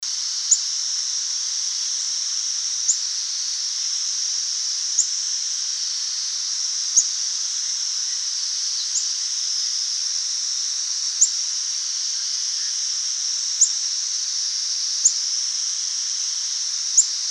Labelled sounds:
Ashy-throated Warbler (Phylloscopus maculipennis)
- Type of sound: call
- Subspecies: maculipennis
- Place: Yongkala side-valley, Bhutan
- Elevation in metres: 1500
- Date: 2019-11-13 09:17